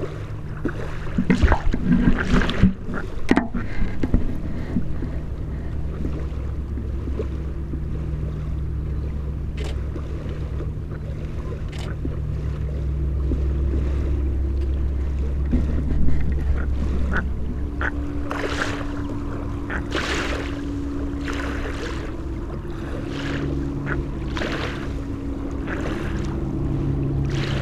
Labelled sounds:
Common Merganser (Mergus merganser)
- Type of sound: call